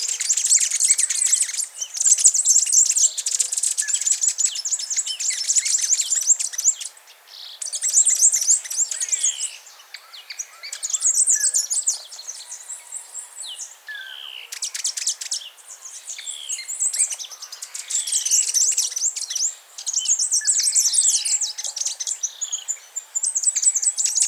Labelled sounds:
White-eared Conebill (Conirostrum leucogenys)
- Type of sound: song
- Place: Mana Dulce, Cundinamarca, Colombia
- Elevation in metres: 380
- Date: 2020-03-04 07:30